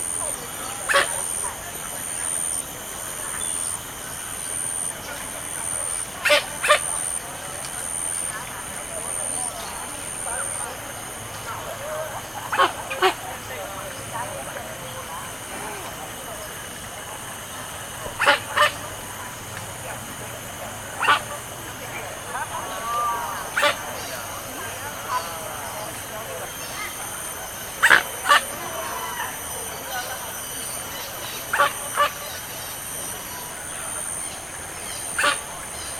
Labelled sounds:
Mute Swan (Cygnus olor)
- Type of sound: call
- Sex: female
- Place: Singapore Botanical Garden, Singapore
- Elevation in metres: 120
- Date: 2018-09-02 08:00
- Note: Recorded with my ZOOM H5 Handy recorder. Highpass filter with Audacity Female swan swimming back and fort at the tree line. Around 2 meter and she turned around again looking in to the vegetation all the time giving this sound. She did this for 2 hours, maybe longer while we were waiting for a Blue-eared Kingfisher to show up at the Swan lake and she was still swimming there when I gave up on the Kingfisher